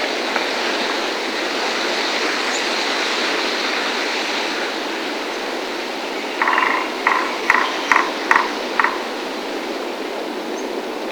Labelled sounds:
Williamson's Sapsucker (Sphyrapicus thyroideus)
- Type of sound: drumming